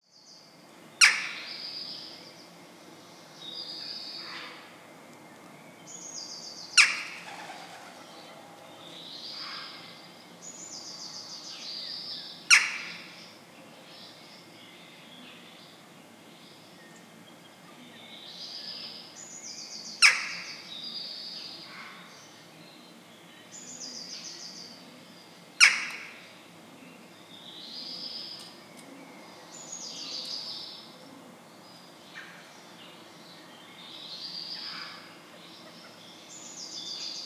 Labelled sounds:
Western Jackdaw (Coloeus monedula)
- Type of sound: call
- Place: Cordes-sur-Ciel, Tarn, Occitanie, France
- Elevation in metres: 280
- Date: 2021-04-21 06:50